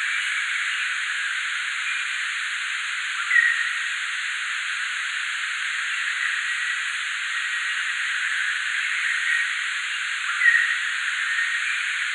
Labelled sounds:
Green-headed Oriole (Oriolus chlorocephalus)
- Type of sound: call